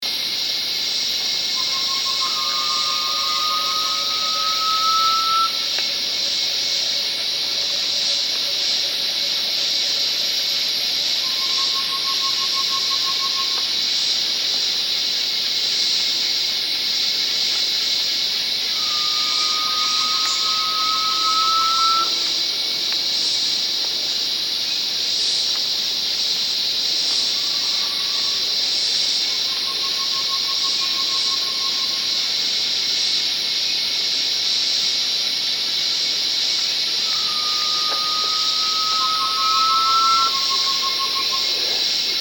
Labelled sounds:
Black-crowned Pitta (Erythropitta ussheri)
- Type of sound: song
- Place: Sabah: Sepilok, Borneo, Malaysia
- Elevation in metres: 30
- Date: 1996-07-24